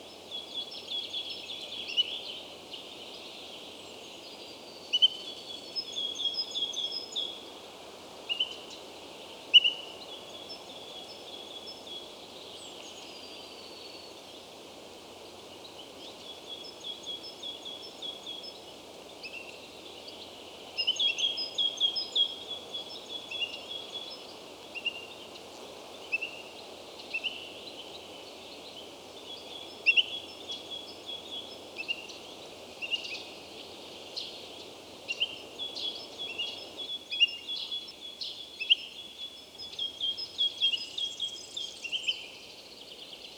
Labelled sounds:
Booted Eagle (Hieraaetus pennatus)